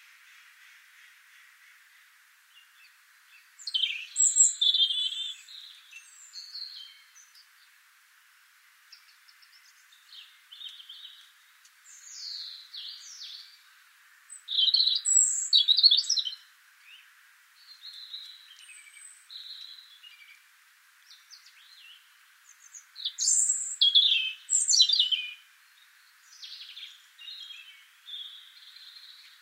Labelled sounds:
European Robin (Erithacus rubecula)
- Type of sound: song